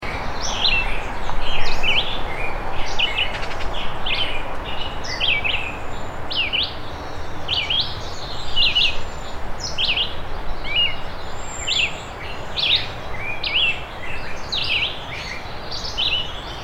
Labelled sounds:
Red-eyed Vireo (Vireo olivaceus)
- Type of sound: song
- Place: Mesa Trailhead, Boulder County, Colorado, United States
- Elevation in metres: 1700
- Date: 2014-06-13 07:33
- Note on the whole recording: Extended cut of nearly continuous natural song by bird singing from shorter cottonwoods near parking area and creek. Signal amplified a few dB